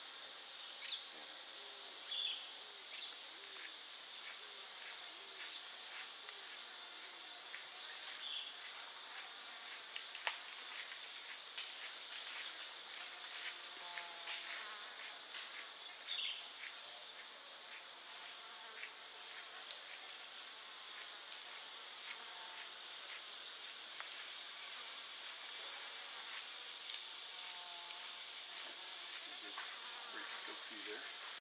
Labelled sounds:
Rufous-throated Sapphire (Hylocharis sapphirina)
- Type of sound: song